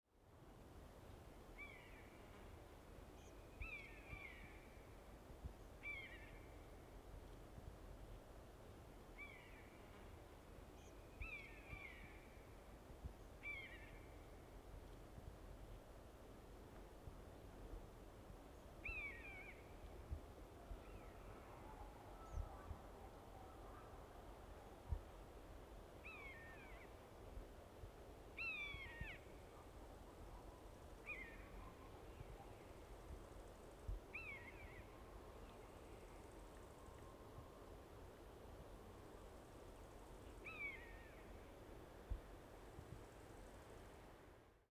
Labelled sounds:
Common Buzzard (Buteo buteo)
- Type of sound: song
- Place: Będków, Poland
- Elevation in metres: 180
- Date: 2011-09-18 16:30